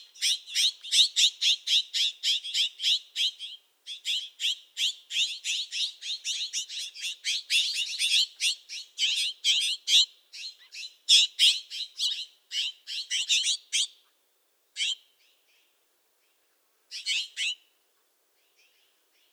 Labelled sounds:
Mexican Jay (Aphelocoma wollweberi)
- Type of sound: call